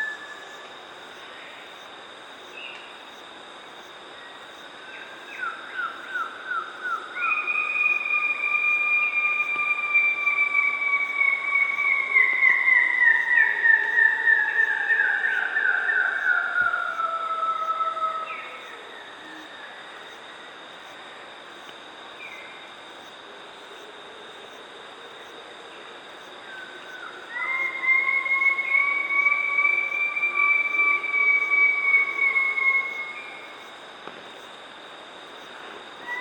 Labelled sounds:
Lesser Bird-of-paradise (Paradisaea minor)
- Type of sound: call